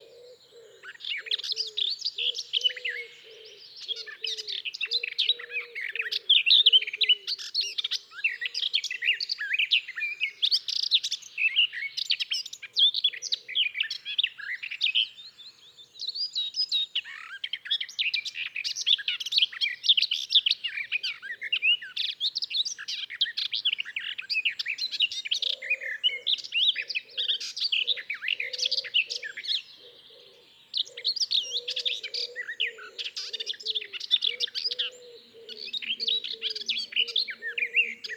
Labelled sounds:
Garden Warbler (Sylvia borin)
- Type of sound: song
- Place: near Capheaton, Northumberland, England, United Kingdom
- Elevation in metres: 190
- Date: 1997-05-11 07:00